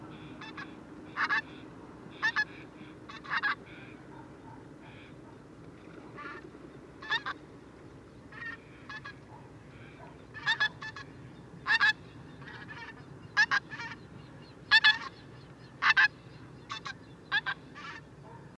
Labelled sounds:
Tundra Bean Goose (Anser serrirostris)
- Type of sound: call
- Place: Flachwasser Mannhausen, Sachsen-Anhalt, Germany
- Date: 2012-10-24